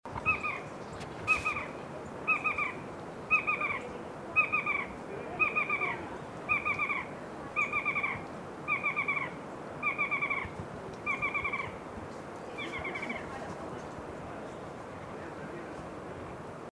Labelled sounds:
Unicolored Tapaculo (Scytalopus unicolor)
- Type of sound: song
- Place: Bosque Cachil, Peru
- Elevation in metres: 2500
- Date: 2010-07-23 08:10
- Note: counting song in response to playback